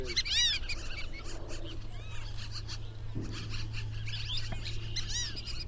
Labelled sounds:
Fulvous Whistling Duck (Dendrocygna bicolor)
- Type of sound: song
- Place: Mazatepec, Morelos, Mexico
- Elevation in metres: 950
- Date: 2016-07-03 12:00
- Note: WILDTRONICS MONO AMPLIFIED TASCAM DR05